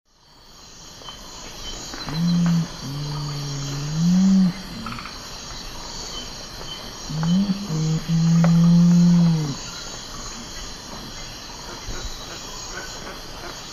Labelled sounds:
Salvin's Curassow (Mitu salvini)
- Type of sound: song
- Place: Sucumbíos: 'Sacha Lodge', n bank Río Napo, Ecuador
- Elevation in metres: 220